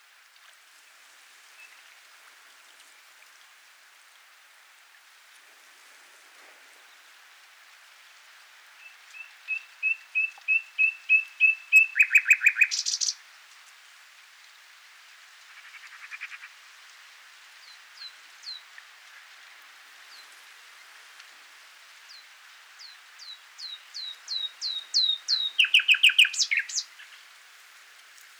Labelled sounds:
Common Nightingale (Luscinia megarhynchos)
- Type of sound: song